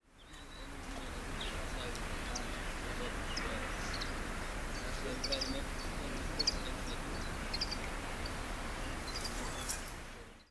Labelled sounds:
Common Linnet (Linaria cannabina)
- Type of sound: alarm call, call, flight call
- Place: Breskens, Sluis, Zeeland, Netherlands
- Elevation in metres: 10
- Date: 2023-04-27 06:04